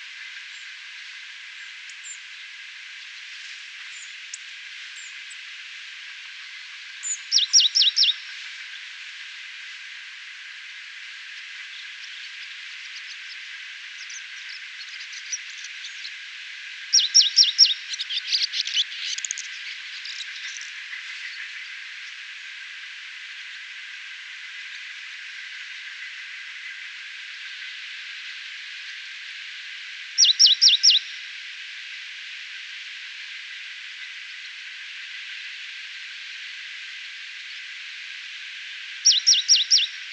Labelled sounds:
Dusky Warbler (Phylloscopus fuscatus)
- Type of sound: song